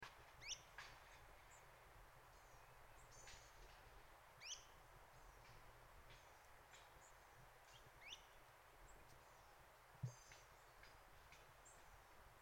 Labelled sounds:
Nutting's Flycatcher (Myiarchus nuttingi)
- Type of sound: call
- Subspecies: inquietus
- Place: San Agustín Tetlama, Temixco Municipality, Morelos, Mexico
- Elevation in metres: 1300
- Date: 2021-12-15 08:30